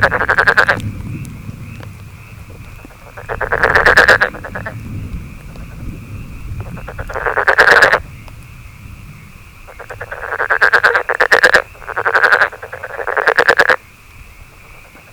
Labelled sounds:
Dark-Spotted Frog (Pelophylax nigromaculatus)
- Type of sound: advertisement call